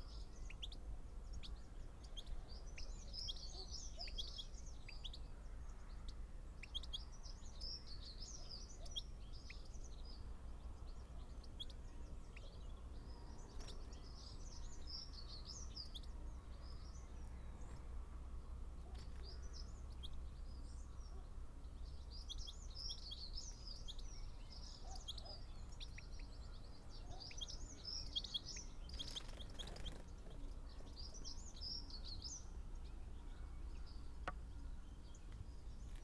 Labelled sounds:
European Goldfinch (Carduelis carduelis)